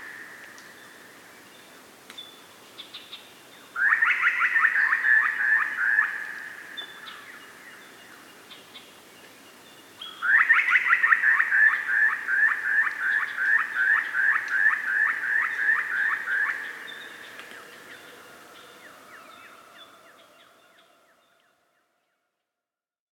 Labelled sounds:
Grey Butcherbird (Cracticus torquatus)
- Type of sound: song